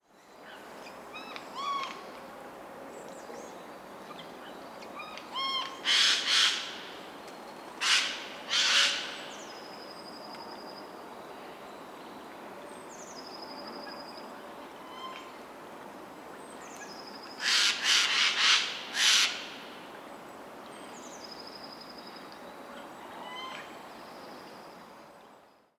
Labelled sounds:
Eurasian Jay (Garrulus glandarius)
- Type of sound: call
- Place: ROD Browarnik (near Tychy), Tychy, śląskie, Poland
- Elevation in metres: 260
- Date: 2021-02-18 09:38